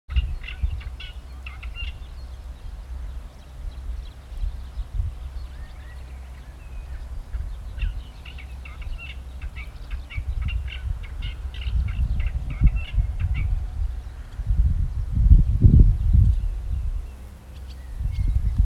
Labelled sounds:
Olive-tree Warbler (Hippolais olivetorum)
- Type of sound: song
- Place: Baćina, Općina Ploče, Dubrovačko-neretvanska županija, Croatia
- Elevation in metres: 30
- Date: 2019-06-09 07:30